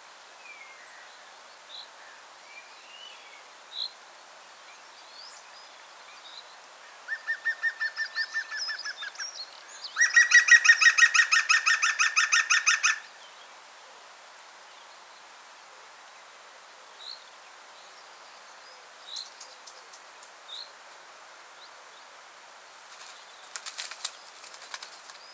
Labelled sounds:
European Green Woodpecker (Picus viridis)
- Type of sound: song